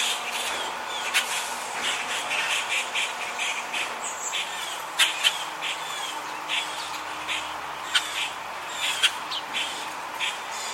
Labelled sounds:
Common Grackle (Quiscalus quiscula)
- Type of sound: flight call